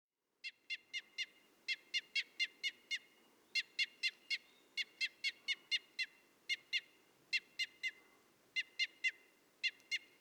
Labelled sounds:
Red Crossbill (Loxia curvirostra)
- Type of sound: alarm call, call, flight call
- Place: Tivedens National Park, Västergötland, Sweden
- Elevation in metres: 170
- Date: 2016-03-13 08:41